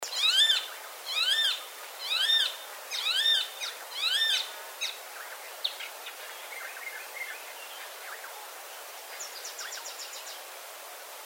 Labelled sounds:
Little Green Woodpecker (Campethera maculosa)
- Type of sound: call
- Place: Coagri, Quinhámel, Biombo, Guinea-Bissau
- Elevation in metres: 10
- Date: 2019-03-21 08:30